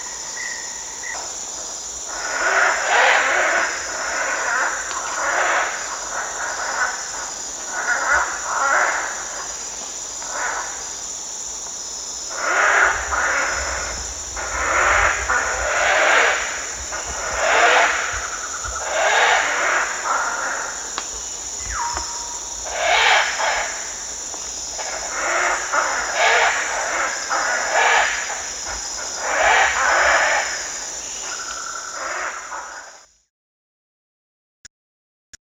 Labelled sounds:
Black Hornbill (Anthracoceros malayanus)
- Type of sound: song